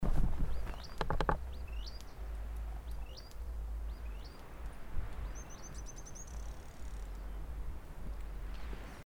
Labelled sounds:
Scarlet Flycatcher (Pyrocephalus rubinus)
- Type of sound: song
- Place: Reserva Pedro Luro, Toay, La Pampa, Argentina
- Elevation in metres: 70
- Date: 2011-11-13